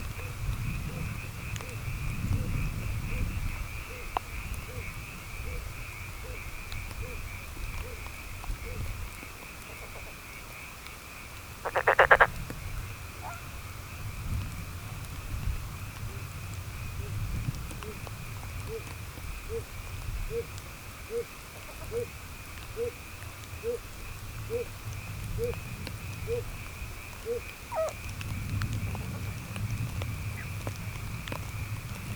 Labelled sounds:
Von Schrenck's Bittern (Ixobrychus eurhythmus)
- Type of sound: song